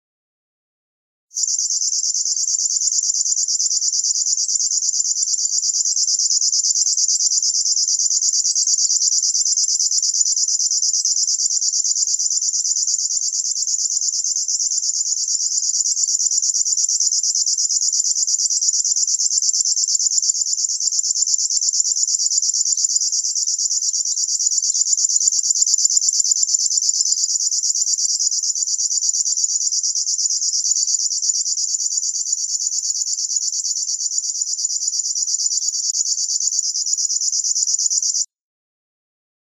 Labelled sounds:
River Warbler (Locustella fluviatilis)
- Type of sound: song
- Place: Biddinghuizen, Dronten, Flevoland, Netherlands
- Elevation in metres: 10
- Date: 2014-05-25 17:50